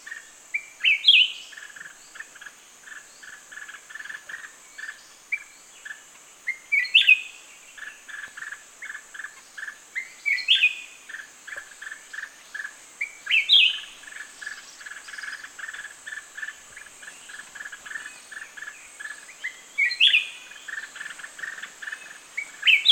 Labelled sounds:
Black-crested Bulbul (Rubigula flaviventris)